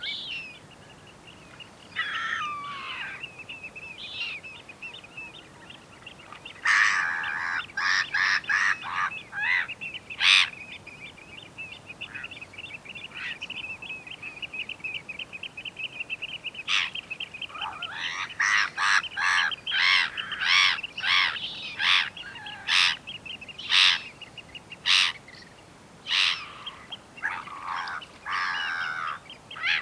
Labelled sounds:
Black-headed Gull (Chroicocephalus ridibundus)
- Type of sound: call